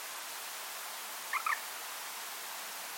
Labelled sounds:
Common Moorhen (Gallinula chloropus)
- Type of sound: call, nocturnal flight call
- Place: Farncombe, Surrey, England, United Kingdom
- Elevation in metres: 40
- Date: 2020-03-15 23:05